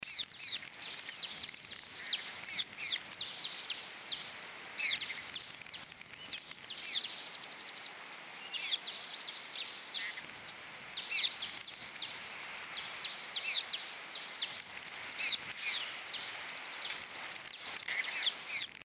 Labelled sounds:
Orange-breasted Sunbird (Anthobaphes violacea)
- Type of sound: call
- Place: Cape of Good Hope NP, Western Cape, South Africa
- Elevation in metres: 120
- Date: 2019-10-18 11:14